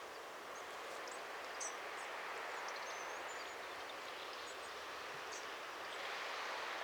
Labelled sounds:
European Robin (Erithacus rubecula)
- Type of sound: call, outburst call
- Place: Île-de-Sein, Finistère, Bretagne, France
- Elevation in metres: 0
- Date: 2019-10-12 09:00